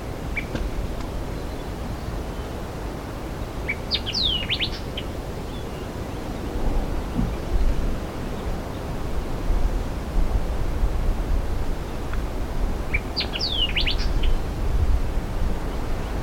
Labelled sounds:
White-eyed Vireo (Vireo griseus)
- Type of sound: song